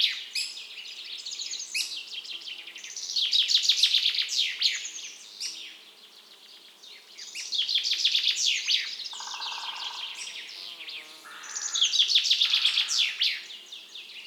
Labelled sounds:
Common Chaffinch (Fringilla coelebs)
- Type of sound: song